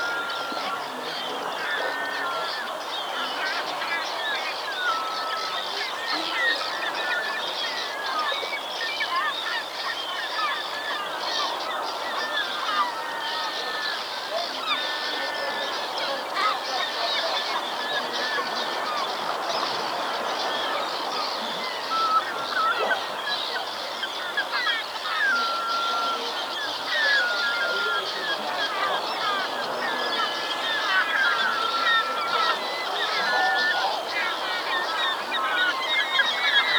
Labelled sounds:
Glaucous Gull (Larus hyperboreus)